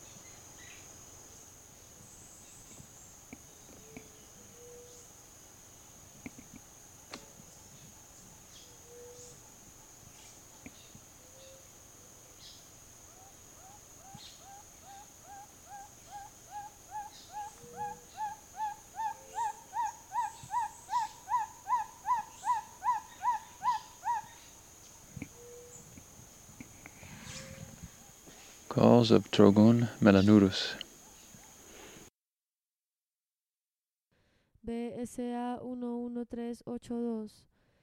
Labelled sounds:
Black-tailed Trogon (Trogon melanurus)